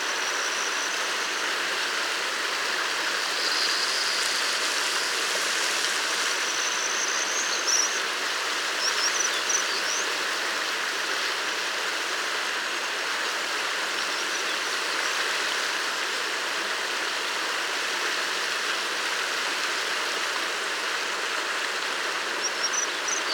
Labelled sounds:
Plumbeous Water Redstart (Phoenicurus fuliginosus)
- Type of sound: song
- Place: Qijiawan River, Taiwan
- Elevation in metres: 1900
- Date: 2020-01-20 16:00